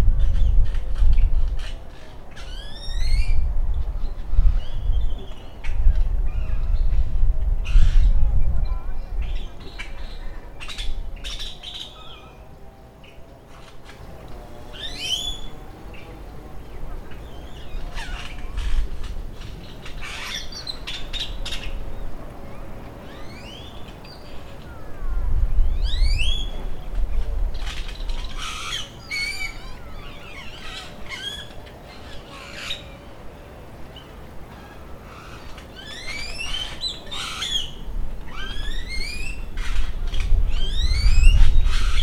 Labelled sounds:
Great-tailed Grackle (Quiscalus mexicanus)